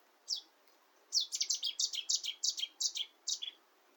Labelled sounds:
Cetti's Warbler (Cettia cetti)
- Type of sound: call
- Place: Auzeville-Tolosane, Haute-Garonne, Occitanie, France
- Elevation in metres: 150
- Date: 2018-10-18 15:25